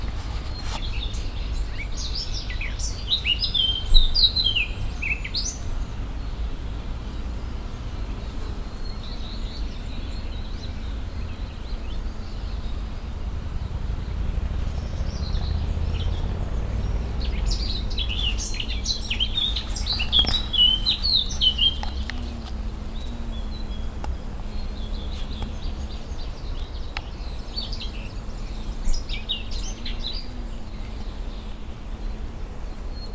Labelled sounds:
Eurasian Blackcap (Sylvia atricapilla)
- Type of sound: song
- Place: Verkių seniūnija (near Vilnius), Vilniaus miesto savivaldybė, Vilnius County, Lithuania
- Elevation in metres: 110
- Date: 2014-05-25 12:00